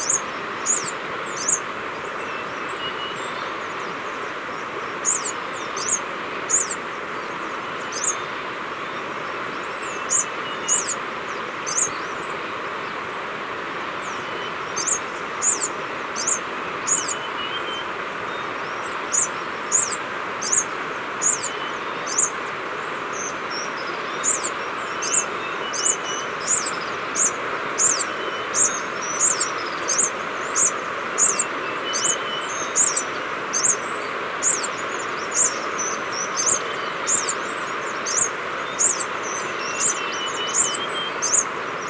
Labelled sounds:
Rufous-chested Tanager (Thlypopsis ornata)
- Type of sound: dawn song